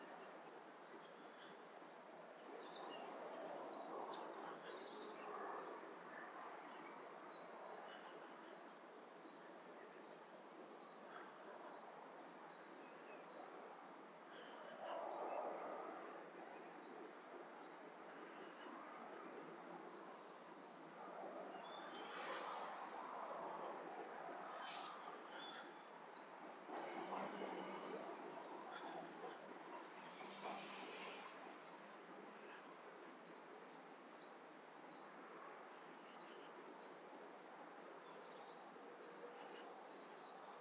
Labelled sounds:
Goldcrest (Regulus regulus)
- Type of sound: call
- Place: Bobingen / Schwettinger -in Bayern, Germany
- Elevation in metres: 516
- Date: 2018-10-02